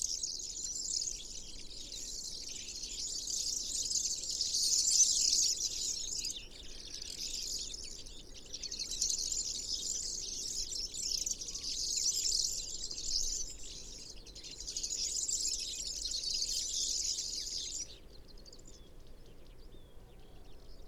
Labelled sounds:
Corn Bunting (Emberiza calandra)